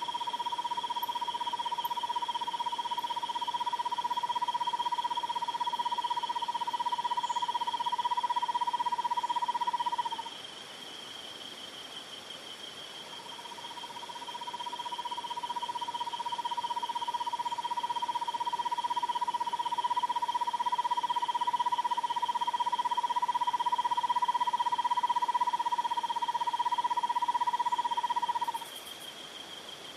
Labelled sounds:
Buff-fronted Owl (Aegolius harrisii)
- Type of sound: song